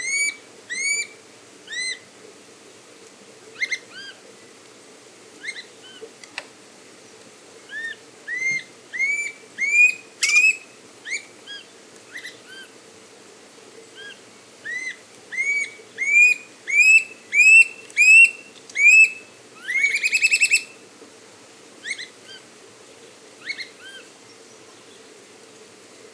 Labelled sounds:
Grey-hooded Attila (Attila rufus)